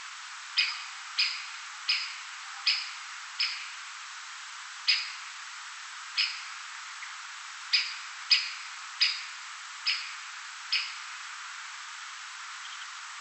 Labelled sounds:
Great Spotted Woodpecker (Dendrocopos major)
- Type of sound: call